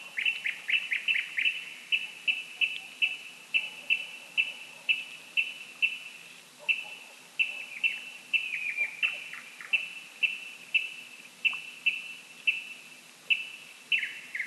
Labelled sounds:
Water Rail (Rallus aquaticus)
- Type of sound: song